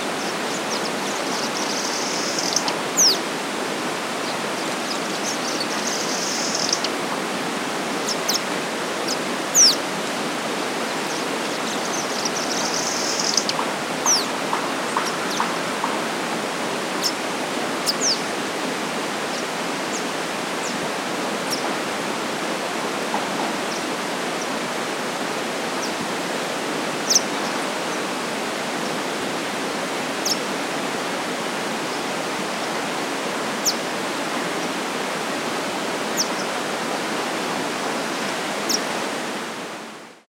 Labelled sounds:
Blue-and-white Swallow (Pygochelidon cyanoleuca)